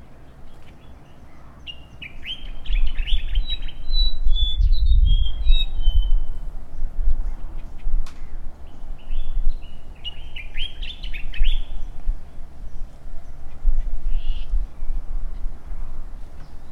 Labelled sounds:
Brown-throated Wattle-eye (Platysteira cyanea)